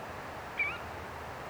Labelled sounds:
Red Knot (Calidris canutus)
- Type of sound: flight call, nocturnal flight call
- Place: Ouessant, Finistère, Bretagne, France
- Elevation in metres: 30
- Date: 2020-08-16 01:00